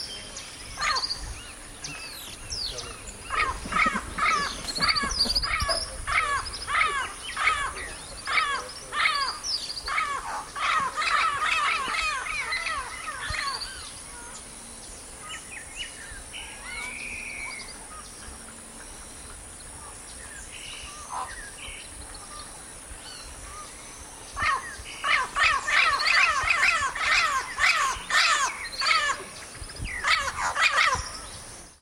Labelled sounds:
Yellow-crowned Amazon (Amazona ochrocephala)
- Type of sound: call
- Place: Achaguas, Apure, Venezuela
- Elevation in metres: 50
- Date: 2011-03-12 00:00